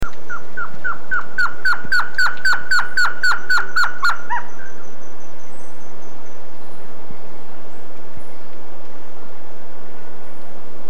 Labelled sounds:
Surucua Trogon (Trogon surrucura)
- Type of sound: song
- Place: Reserva Ecológica de Guapiaçu, RJ, Brazil
- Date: 2007-06-25 11:45